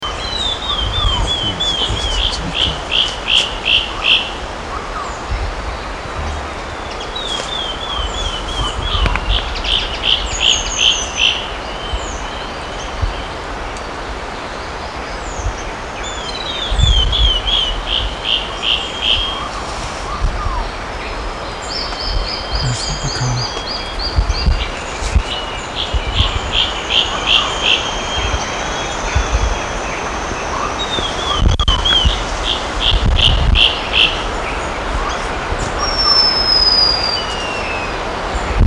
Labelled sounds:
Black-billed Scythebill (Campylorhamphus falcularius)
- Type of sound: song
- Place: Hotel do Ype, Itatiaia National Park, Brazil
- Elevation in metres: 2300
- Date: 2001-10-19 11:30